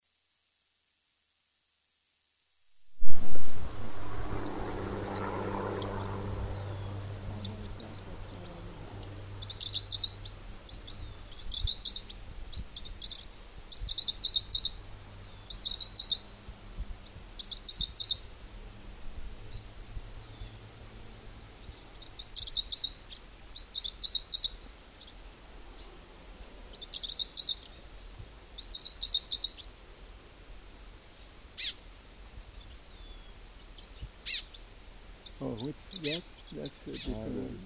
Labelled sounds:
Spectacled Parrotlet (Forpus conspicillatus)
- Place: Cocorna.Antioquia, Colombia
- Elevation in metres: 1300
- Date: 2011-02-21 5:10